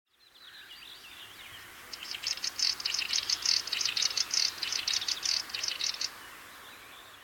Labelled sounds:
Swinhoe's Snipe (Gallinago megala)
- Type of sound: call
- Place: Niirala, Tohmajärvi, North Karelia, Finland
- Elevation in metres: 80
- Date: 2008-06-17
- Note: Swinhoe's Snipe while it was perching on a barn roof. The sound can be heard from up to 400 meters. At a distance it is reminiscent of Turdus pilaris